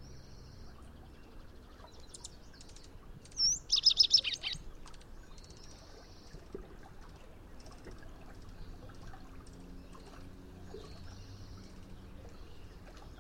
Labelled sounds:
Oaxaca Sparrow (Aimophila notosticta)
- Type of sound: song